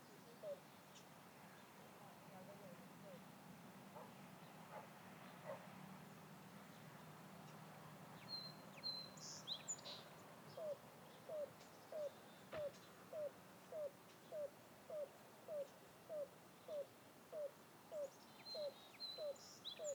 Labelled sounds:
Yellow-billed Cuckoo (Coccyzus americanus)
- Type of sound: call